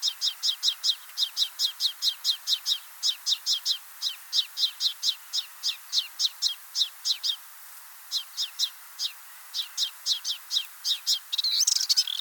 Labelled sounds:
Melodious Warbler (Hippolais polyglotta)